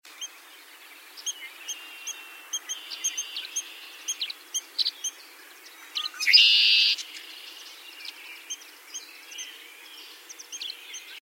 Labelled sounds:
Red-winged Blackbird (Agelaius phoeniceus)
- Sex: male
- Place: Lower Moreland (near Huntingdon Valley), Montgomery, Pennsylvania, United States
- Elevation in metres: 40
- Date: 2007-05-14 08:00